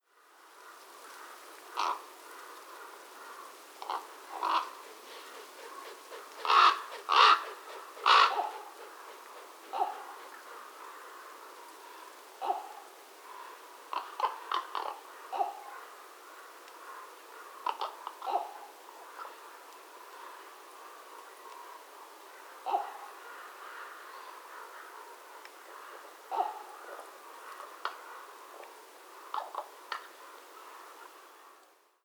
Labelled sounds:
Northern Raven (Corvus corax)
- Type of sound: call
- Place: Gmina Wyrzysk (near Ostrówek), Powiat pilski, wielkopolskie, Poland
- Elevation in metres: 50
- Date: 2019-08-22 12:53
- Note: Pine forest near the fox farm attracting about 350 birds, high pass filter 350 Hz 48 dB, ZOOM H1